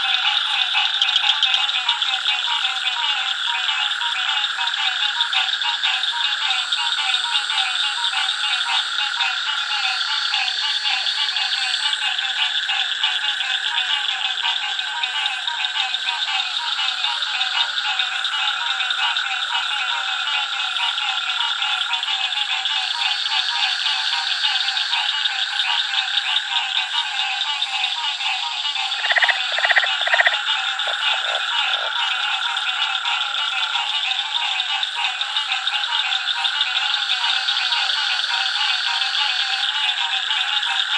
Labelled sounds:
North American Green Treefrog (Dryophytes cinereus)
- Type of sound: advertisement call
- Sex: male
- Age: adult
- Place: Smiley, Gonzales County, Texas, United States
- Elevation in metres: 80
- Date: 2013-07-18 23:30
- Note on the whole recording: Loud chorus of primarily Green Treefrogs. Other species heard include: Acris blanchardi, Incilius nebulifer, Lithobates sphenocephalus, Gastrophryne olivacea